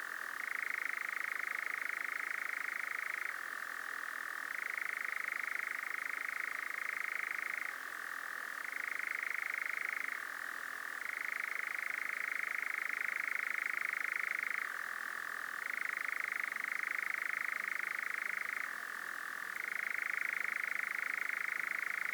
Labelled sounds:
European Nightjar (Caprimulgus europaeus)
- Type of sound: song